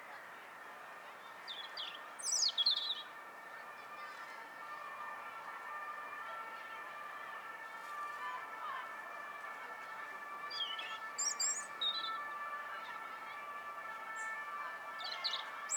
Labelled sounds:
European Robin (Erithacus rubecula)
- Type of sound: song
- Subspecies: rubecula
- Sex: male
- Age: adult
- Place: Garden of the botanical school (near Paris), Arrondissement de Paris, Île-de-France, France
- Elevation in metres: 40
- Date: 2019-12-04 15:00
- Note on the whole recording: Autumn song of a European Robin singing from the top of a holly tree in a public park, complete sequence. Background noise left largely unfiltered to show the kind of noise the bird lives with. Background noise: fire siren, human activity, exotic animal sounds from the nearby zoo Distance: ~5m Equipment: Tascam DR-100mkIII + Sennheiser ME66/K6 + Rycote Super Softie Edits: -6dB at 2200Hz